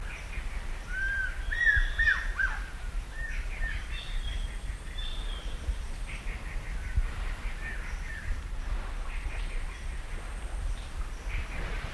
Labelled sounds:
Stork-billed Kingfisher (Pelargopsis capensis)
- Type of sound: call
- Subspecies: javana
- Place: Cidaun, Ujung Kulon, Pandeglang Regency, Banten, Indonesia
- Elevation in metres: 30
- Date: 1987-03-03 08:10